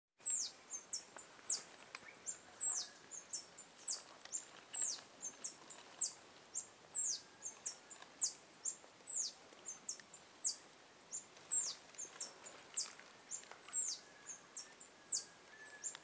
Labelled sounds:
Perija Brushfinch (Arremon perijanus)
- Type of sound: song
- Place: Manaure Balcón Del César, César, Colombia
- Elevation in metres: 1700
- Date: 2015-03-09 16:30